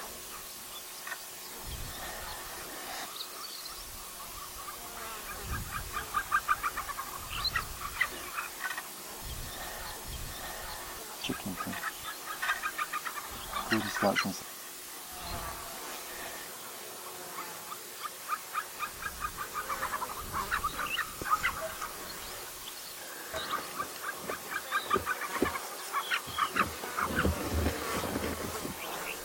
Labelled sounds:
Tibetan Snowcock (Tetraogallus tibetanus)